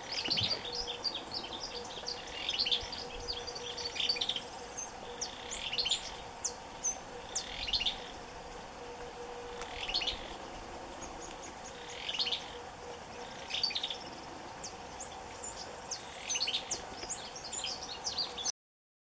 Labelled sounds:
Tawny-crowned Pygmy Tyrant (Euscarthmus meloryphus)